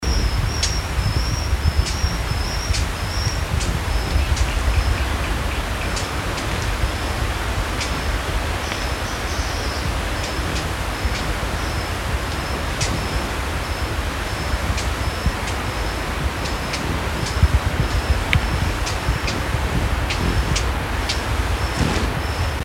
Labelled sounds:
Blue-fronted Lancebill (Doryfera johannae)
- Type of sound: call
- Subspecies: johannae
- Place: Zamora-Chinchipe: Filo de Chumbiriatza, tepui 4.5 km SW Las Orchideas, above "Cabañas Yankuam", Nangaritza Valley, Ecuador
- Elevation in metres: 1550
- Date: 2007-04-10 10:55